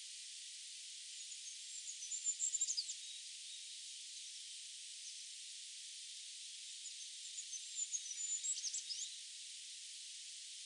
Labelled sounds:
Goldcrest (Regulus regulus)
- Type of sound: song